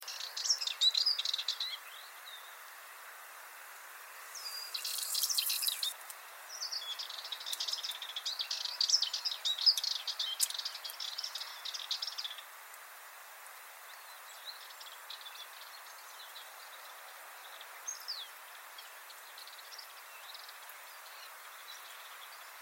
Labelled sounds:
Sardinian Warbler (Curruca melanocephala)
- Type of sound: song
- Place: Pinhal da Gelfa (near Vila Praia de Âncora), Caminha, Viana do Castelo, Portugal
- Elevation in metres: 10
- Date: 2021-06-18 19:49